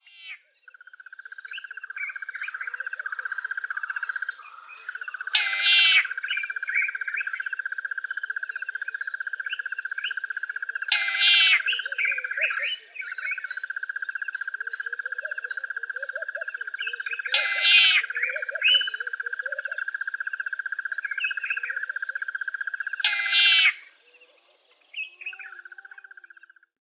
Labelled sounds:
Crimson-breasted Shrike (Laniarius atrococcineus)
- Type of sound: call
- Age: adult
- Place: City of Matlosana (near Klerksdorp), Southern DC, North West, South Africa
- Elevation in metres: 1400
- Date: 2022-02-26 05:00
- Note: Well wooded kloof along steep hillside